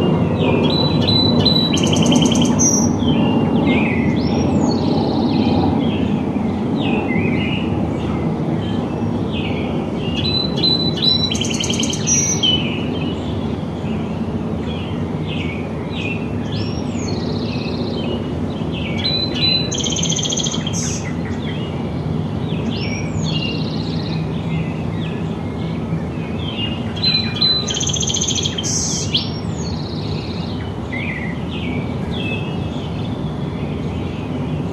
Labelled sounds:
Song Sparrow (Melospiza melodia)
- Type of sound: song